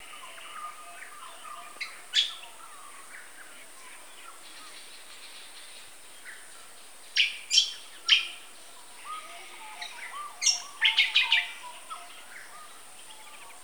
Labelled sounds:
Brown Honeyeater (Lichmera indistincta)
- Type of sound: call
- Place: Wayau, Indonesia
- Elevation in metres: 8
- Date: 2019-08-29 08:45